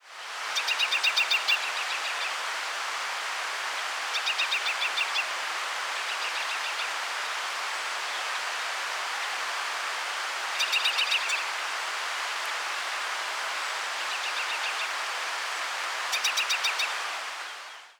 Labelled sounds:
Common Chaffinch (Fringilla coelebs)
- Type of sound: call
- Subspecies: maderensis
- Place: Nogueira, Parque Natural do Ribeiro Frio, Madeira, Portugal
- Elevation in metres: 460
- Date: 2016-04-29 09:10